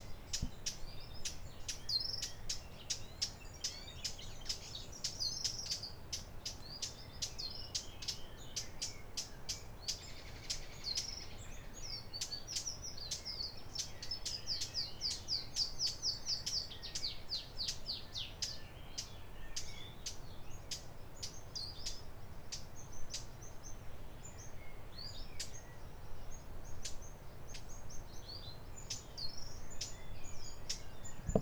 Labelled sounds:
Eurasian Blackcap (Sylvia atricapilla)
- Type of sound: call
- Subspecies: gularis
- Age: adult
- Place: Barreiro da Faneca, Vila do Porto, Azores, Portugal
- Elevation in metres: 220
- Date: 2023-04-30 14:32